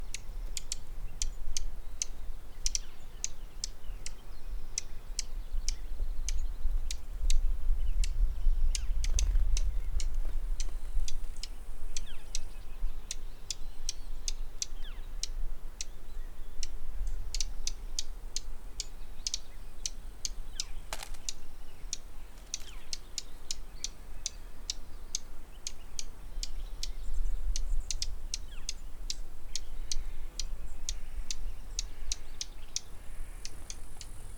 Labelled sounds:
Dark-eyed Junco (Junco hyemalis)
- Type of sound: call
- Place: Antelope Valley, Sierra County, California, United States
- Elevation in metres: 1500
- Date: 2012-06-21 09:20
- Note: Typical sharp chip notes in succession